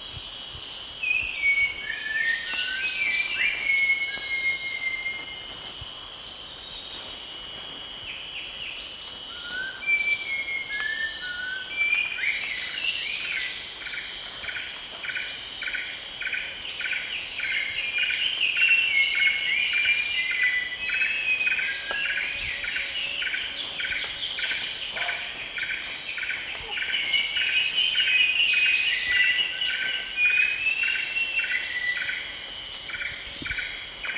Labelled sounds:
Rufous-crowned Babbler (Malacopteron magnum)